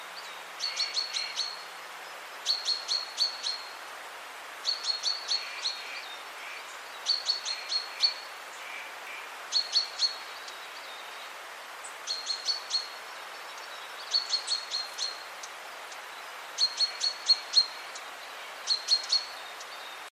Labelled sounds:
Common Chaffinch (Fringilla coelebs)
- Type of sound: call
- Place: Ceillac, Hautes-Alpes, Provence-Alpes-Côte d'Azur, France
- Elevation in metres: 1700
- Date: 2020-08-01 07:00